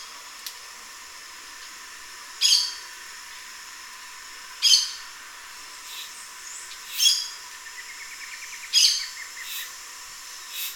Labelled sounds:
Yellow-chevroned Parakeet (Brotogeris chiriri)
- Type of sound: song